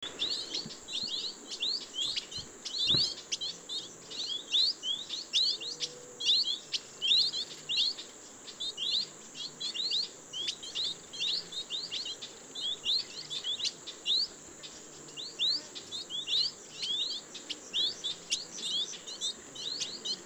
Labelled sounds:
Red-billed Firefinch (Lagonosticta senegala)
- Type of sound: call
- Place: Niokolo-Koba National Park, Tambacounda, Tambacounda, Senegal
- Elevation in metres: 70
- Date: 2007-02-07 16:30